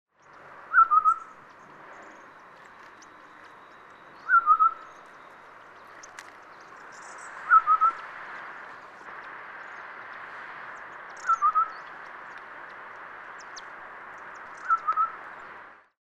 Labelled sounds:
Streak-breasted Scimitar Babbler (Pomatorhinus ruficollis)